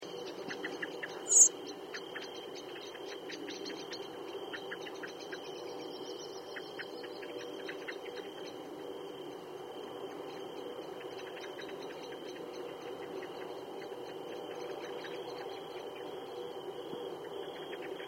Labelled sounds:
Common Blackbird (Turdus merula)
- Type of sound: flight call
- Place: Bellaguarda, Les Garrigues, Catalunya, Spain
- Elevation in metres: 650
- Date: 2018-08-27 21:00
- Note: Flight call at dusk. In background several calls od the same species